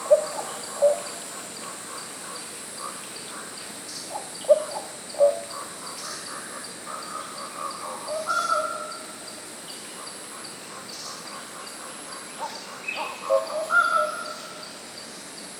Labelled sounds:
Black Butcherbird (Melloria quoyi)
- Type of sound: call